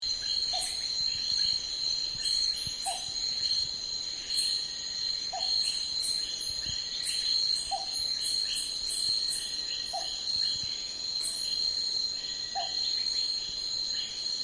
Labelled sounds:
Luzon Hawk-Owl (Ninox philippensis)
- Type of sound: song
- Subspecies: centralis
- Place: Negros; Mt. Canlaon, Philippines
- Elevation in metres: 800
- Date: 2010-04-29
- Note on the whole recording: Previously published on AVoCet as AV10700. Certainty: 100%. ID determined by: not specifically indicated; recordist normally sees birds recorded and indicates if any question. GPS: estimate from Google Earth